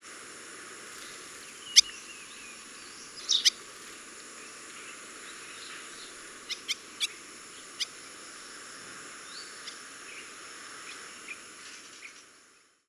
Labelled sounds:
Pacific Swallow (Hirundo tahitica)
- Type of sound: call
- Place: Danum Valley Field Centre, Danum Valley, Sabah, Borneo, Malaysia
- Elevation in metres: 160
- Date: 2013-12-29 08:01